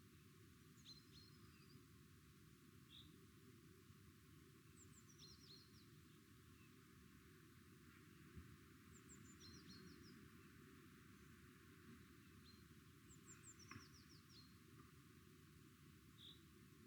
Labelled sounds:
Common Chaffinch (Fringilla coelebs)